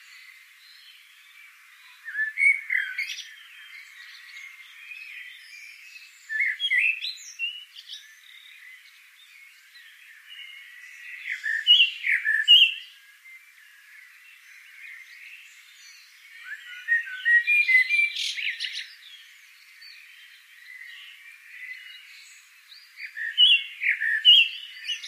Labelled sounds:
Common Blackbird (Turdus merula)
- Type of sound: song